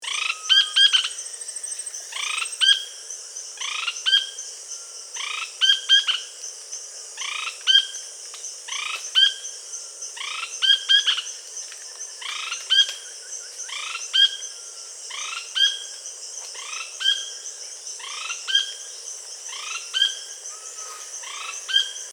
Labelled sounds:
Chestnut-throated Spinetail (Synallaxis cherriei)
- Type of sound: song
- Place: Cristalino Jungle Lodge, MT, Brazil
- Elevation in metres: 250
- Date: 2009-10-05 16:00